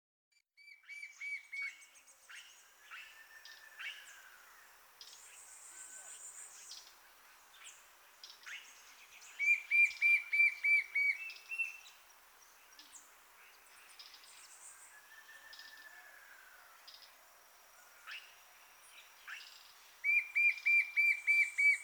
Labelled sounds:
White-shouldered Fire-eye (Pyriglena leucoptera)
- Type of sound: song
- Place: APA Alto Iguaçu, ReBio Tinguá, Xerém, Duque de Caxias, RJ, Brazil
- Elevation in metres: 60
- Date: 2020-11-06 10:44